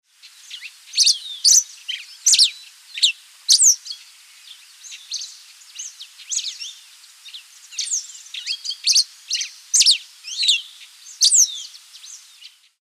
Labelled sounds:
Black-and-chestnut Warbling Finch (Poospiza whitii)
- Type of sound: song
- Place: Las Juntas, Catamarca, Argentina
- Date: 2003-02-26
- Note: Sometimes considered a full species: 'Black-and-chestnut Warbling-Finch' From Birds Sounds of Southern South America by Lopez-Lanus (2008)